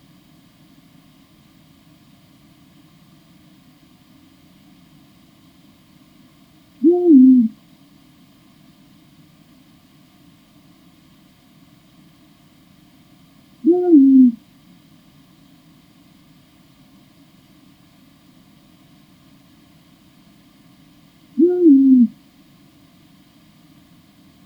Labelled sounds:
Eurasian Eagle-Owl (Bubo bubo)
- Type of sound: song